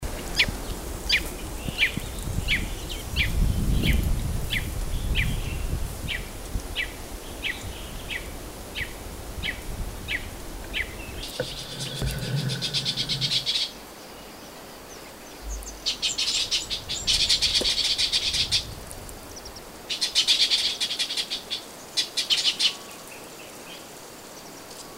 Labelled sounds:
Northern Puffback (Dryoscopus gambensis)
- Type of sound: call
- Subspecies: gambensis
- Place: Mole National Park, Ghana
- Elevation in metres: 250
- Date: 2010-03-08
- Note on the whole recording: Several birds calling and bouncing about in trees at the back of mole motel